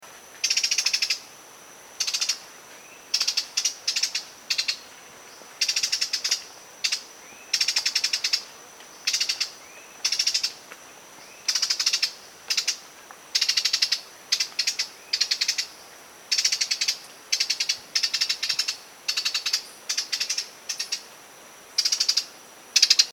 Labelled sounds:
White-breasted Wood Wren (Henicorhina leucosticta)
- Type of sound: call
- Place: Pipeline Road, Soberania NP, Panama
- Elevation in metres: 50
- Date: 2016-12-22